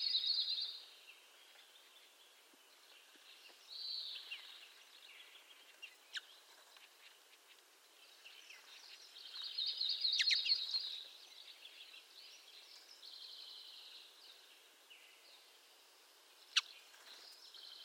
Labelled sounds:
Western Bluebird (Sialia mexicana)
- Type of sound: call